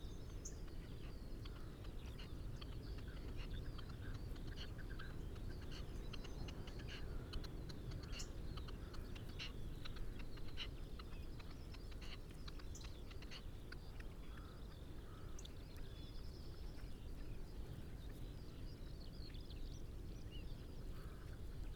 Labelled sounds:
Red-legged Partridge (Alectoris rufa)
- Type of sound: call
- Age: adult
- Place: Ryedale District, (near Helperthorpe), North Yorkshire, England, United Kingdom
- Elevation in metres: 90
- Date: 2021-03-15 08:22
- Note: Red-legged partridge territorial call ... dpa 4060s in parabolic to MixPre3 ... not edited ... background noise